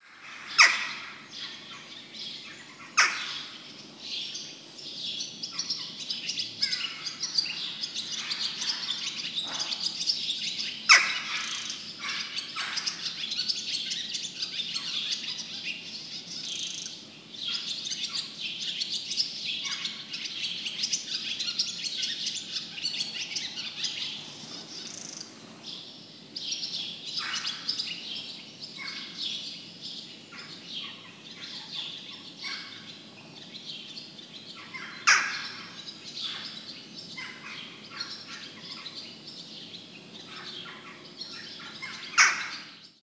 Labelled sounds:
Western Jackdaw (Coloeus monedula)
- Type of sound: call
- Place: Cordes-sur-Ciel, Tarn, Occitanie, France
- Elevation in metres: 280
- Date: 2020-06-19 05:40